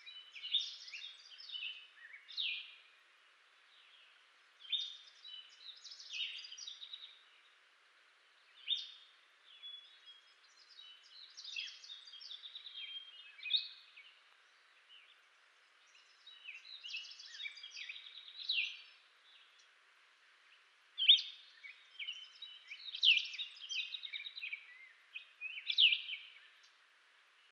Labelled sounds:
Plumbeous Vireo (Vireo plumbeus)
- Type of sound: song